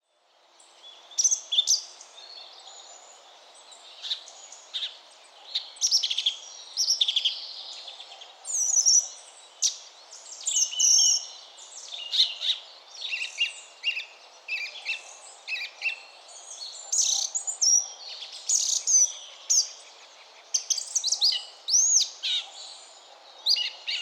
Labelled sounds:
Song Thrush (Turdus philomelos)
- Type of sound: song
- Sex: male
- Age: adult
- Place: Sisalde, Ames, A Coruña, Galicia, Spain
- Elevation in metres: 30
- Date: 2024-01-30 18:00
- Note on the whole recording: SNR 51 dB (ISO/ITU) Song with high pitched phrases